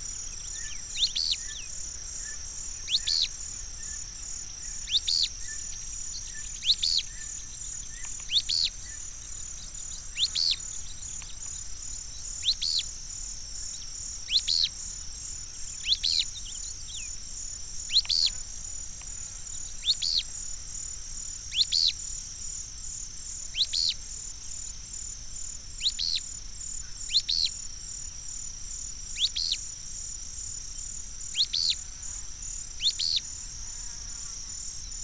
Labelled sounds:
Pale-breasted Spinetail (Synallaxis albescens)
- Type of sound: song